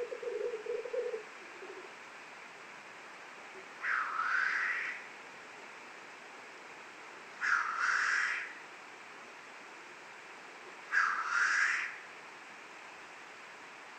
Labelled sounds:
Black Grouse (Lyrurus tetrix)
- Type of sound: song